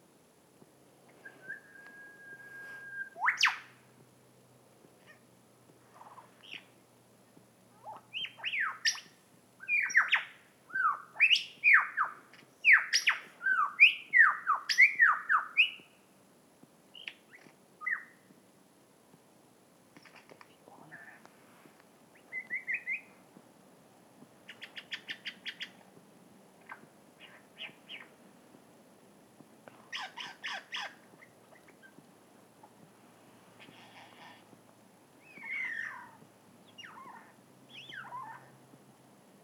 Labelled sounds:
Superb Lyrebird (Menura novaehollandiae)
- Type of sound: song